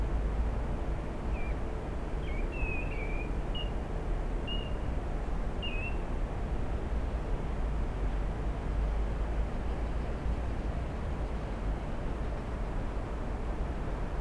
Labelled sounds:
European Golden Plover (Pluvialis apricaria)
- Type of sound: nocturnal flight call
- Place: Arrondissement de Meaux (near Mouroux), Seine-et-Marne, Île-de-France, France
- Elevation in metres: 110
- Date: 2024-01-29 01:10